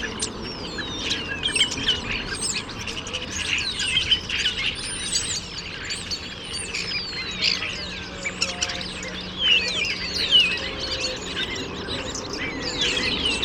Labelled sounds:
Common Starling (Sturnus vulgaris)
- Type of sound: song